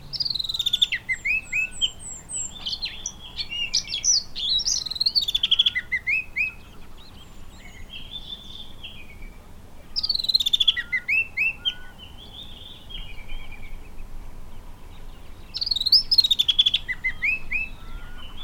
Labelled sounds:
Chestnut-vented Warbler (Curruca subcoerulea)
- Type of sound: song